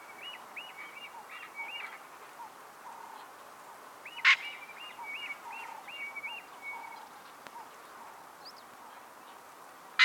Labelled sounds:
Southern Black Korhaan (Afrotis afra)